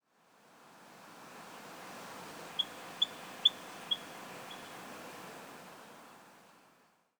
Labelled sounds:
Little Grebe (Tachybaptus ruficollis)
- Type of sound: call, flight call, nocturnal flight call
- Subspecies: poggei
- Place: Tianlin Community, Shanghai, China
- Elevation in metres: 10
- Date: 2023-05-22 23:52